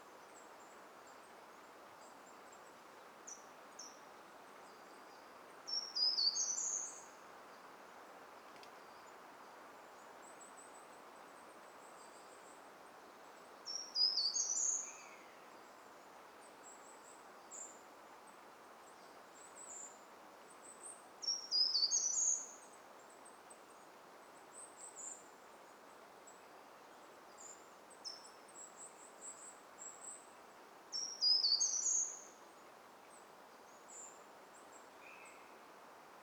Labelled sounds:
Short-toed Treecreeper (Certhia brachydactyla)
- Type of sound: song